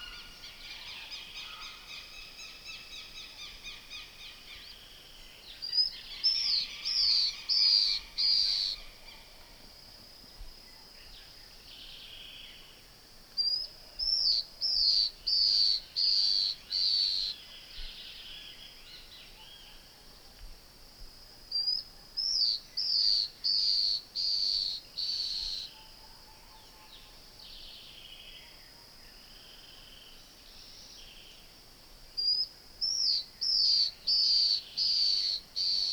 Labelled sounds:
Scaled Antbird (Drymophila squamata)
- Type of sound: song